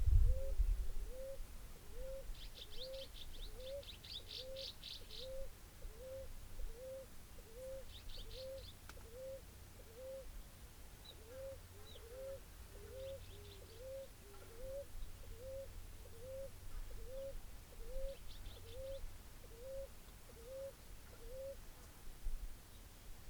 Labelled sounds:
Ruddy Ground Dove (Columbina talpacoti)
- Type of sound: song